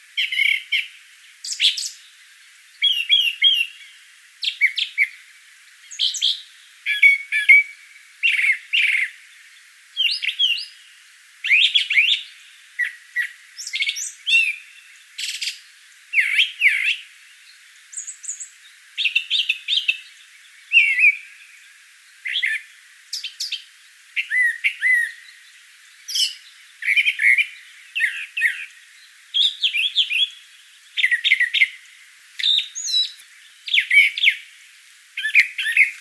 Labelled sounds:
Brown Thrasher (Toxostoma rufum)
- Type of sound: song